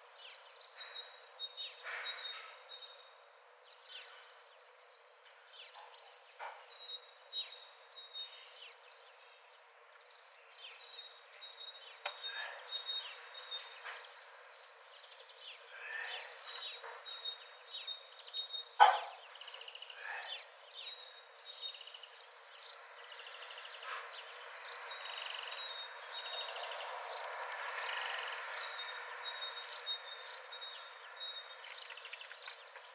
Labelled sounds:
Great Tit (Parus major)
- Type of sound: song